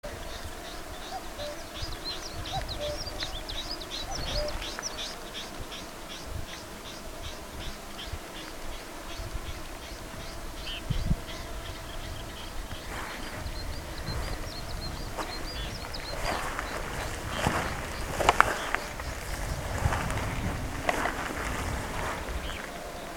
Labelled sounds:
Pin-tailed Snipe (Gallinago stenura)
- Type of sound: song
- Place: Khonuu, Momskiy Natsional'nyy Ulus, Respublika Sakha (Yakutiya), Russian Federation
- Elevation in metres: 190
- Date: 2021-06-05 09:00